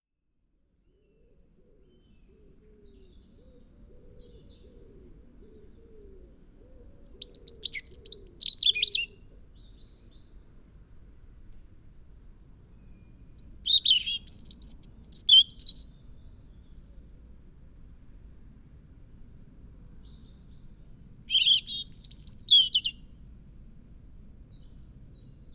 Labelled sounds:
European Robin (Erithacus rubecula)
- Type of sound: song
- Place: Sedgemoor (near Sand), Somerset, England, United Kingdom
- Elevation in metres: 60
- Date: 2017-08-25 20:30
- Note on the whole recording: No modification in post production Located in a walnut tree in our garden Just beautiful singing Not seen very gentle evening, light breeze/still, average temperature ....had recently mown the lawn and trimmed some hedges (no disturbance to birds) Recorded using a Telinga parabolic dish (belonging to WSRS) to an Olympus LS14